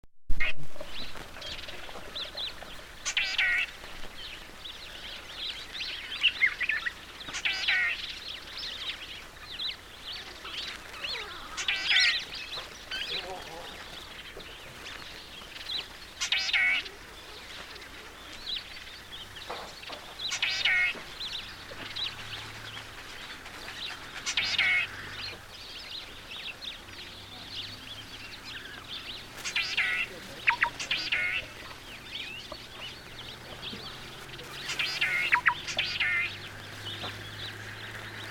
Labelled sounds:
Crimson-breasted Shrike (Laniarius atrococcineus)
- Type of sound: call
- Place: Kgalagadi Transfrontier Park (near Upington), Benede Oranje, Northern Cape, South Africa
- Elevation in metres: 900
- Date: 2017-10-17 06:30
- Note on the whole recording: Pair in treetop, 25m distant. Twee Rivieren Campground